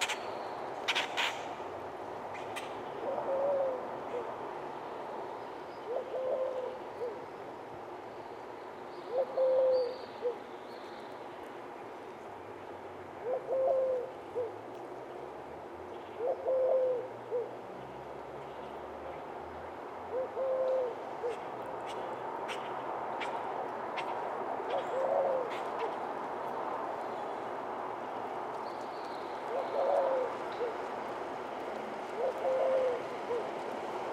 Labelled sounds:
Eurasian Collared Dove (Streptopelia decaocto)